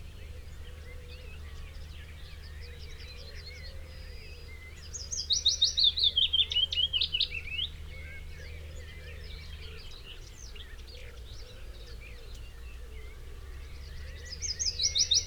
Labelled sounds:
Willow Warbler (Phylloscopus trochilus)
- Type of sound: song